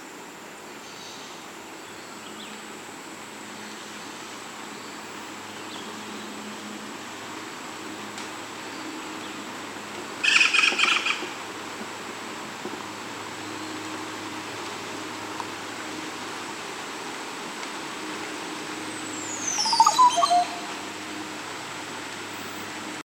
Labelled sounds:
Green Oropendola (Psarocolius viridis)
- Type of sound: song